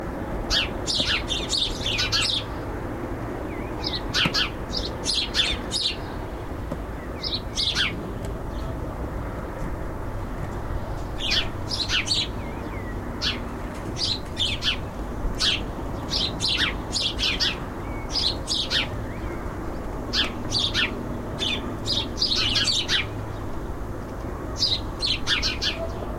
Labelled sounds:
House Sparrow (Passer domesticus)
- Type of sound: song
- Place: Benková Potǒň, Slovakia
- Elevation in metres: 150
- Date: 2011-03-02 6:30